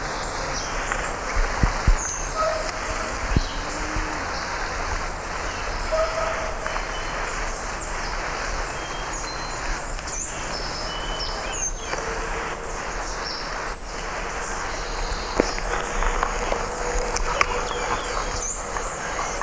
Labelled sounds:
Swallow Tanager (Tersina viridis)
- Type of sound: call
- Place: Upper road, near Pinas, El Oro, Ecuador
- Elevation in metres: 1200
- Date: 1996-11-20